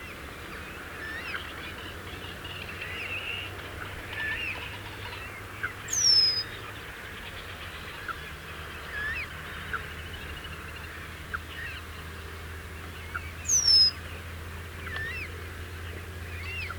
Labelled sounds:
Eurasian Penduline Tit (Remiz pendulinus)
- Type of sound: song